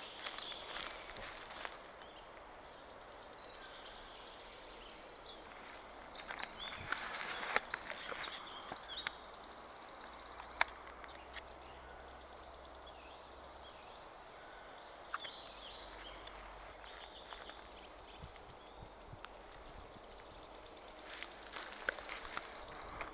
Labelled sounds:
Wood Warbler (Phylloscopus sibilatrix)
- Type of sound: song